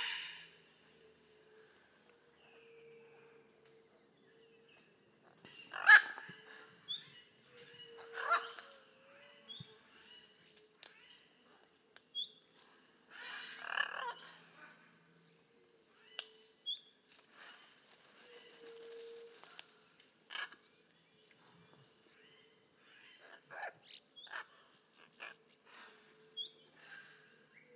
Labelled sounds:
Military Macaw (Ara militaris)
- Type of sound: call